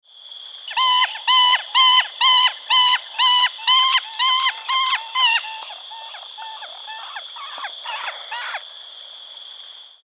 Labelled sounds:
African Jacana (Actophilornis africanus)
- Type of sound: call
- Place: Kasanka National Park, Zambia
- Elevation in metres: 1200
- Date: 2020-06-21